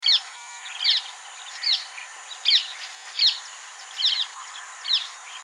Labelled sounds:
Rose-ringed Parakeet (Psittacula krameri)
- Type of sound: flight call
- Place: Agshi Mudflats, North Goa, Goa, India
- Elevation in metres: 0
- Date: 2020-10-04 07:00